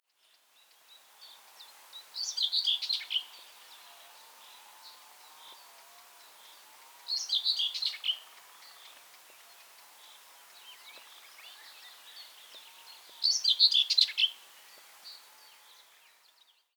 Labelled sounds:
Common Whitethroat (Curruca communis)
- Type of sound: song
- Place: Polanica-Zdrój, kłodzki, Województwo dolnośląskie, Poland
- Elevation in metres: 380
- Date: 2019-05-04 10:23